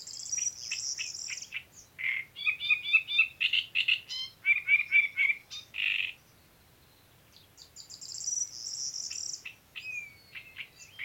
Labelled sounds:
Great Reed Warbler (Acrocephalus arundinaceus)
- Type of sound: song